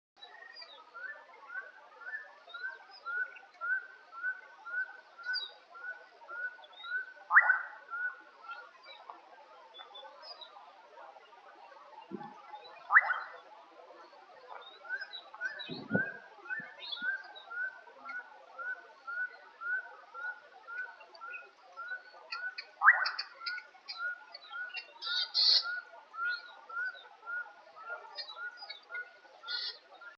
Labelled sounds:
Common Scimitarbill (Rhinopomastus cyanomelas)
- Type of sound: call
- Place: Sandai Farm Lodge, Kenya
- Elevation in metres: 1850
- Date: 2010-12-11 15:22
- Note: single note repeated for 8-15 seconds